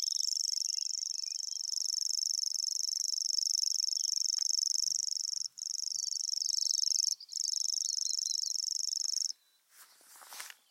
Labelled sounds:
Common Grasshopper Warbler (Locustella naevia)
- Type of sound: song